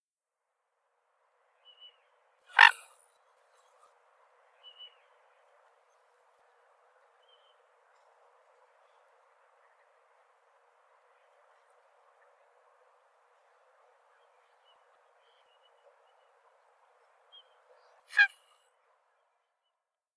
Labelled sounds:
Mute Swan (Cygnus olor)
- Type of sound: call
- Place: Uferpromenade, Essen-Kettwig, Nordrhein-Westfalen, Germany
- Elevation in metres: 50
- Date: 2016-12-06 12:07